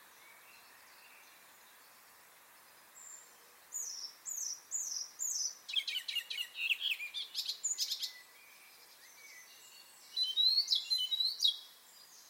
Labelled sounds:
Icterine Warbler (Hippolais icterina)
- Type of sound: song